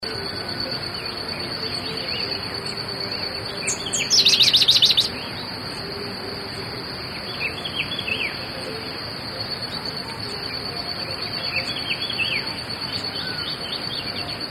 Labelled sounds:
Pale-headed Brushfinch (Atlapetes pallidiceps)
- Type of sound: song
- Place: Azuay: upper Yunguilla Valley, Ecuador
- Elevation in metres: 1650
- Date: 1999-05-07 16:00